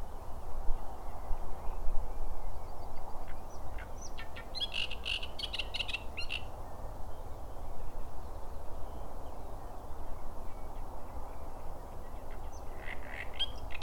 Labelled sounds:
Great Reed Warbler (Acrocephalus arundinaceus)
- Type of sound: song